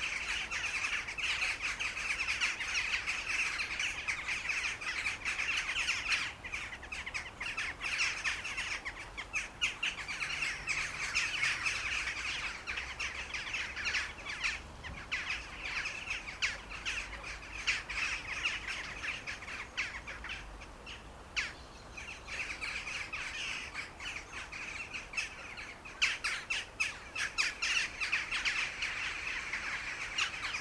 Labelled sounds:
Western Jackdaw (Coloeus monedula)
- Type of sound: call